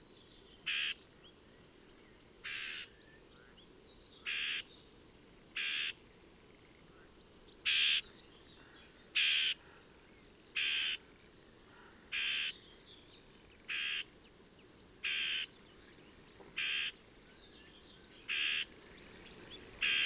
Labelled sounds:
Common Whitethroat (Curruca communis)
- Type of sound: call